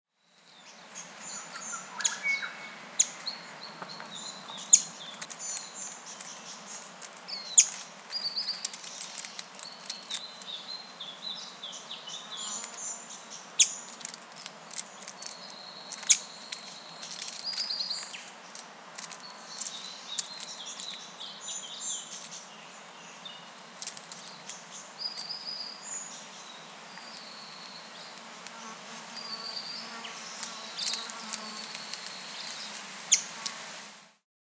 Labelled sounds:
Strong-billed Honeyeater (Melithreptus validirostris)
- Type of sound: call
- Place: Ida Bay, Huon Valley Council, Tasmania, Australia
- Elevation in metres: 40
- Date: 2020-11-17 08:00